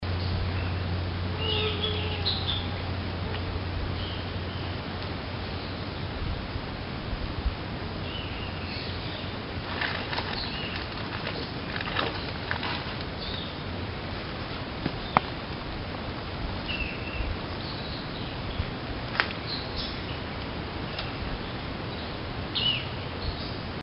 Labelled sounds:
Golden-headed Manakin (Ceratopipra erythrocephala)
- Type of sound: song
- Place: Monumento Natural Cerro Maria Lionza, Yaracuy, Venezuela
- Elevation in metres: 500
- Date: 2019-02-09 14:06
- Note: Constante cortejo, bosque siempreverde, epoca seca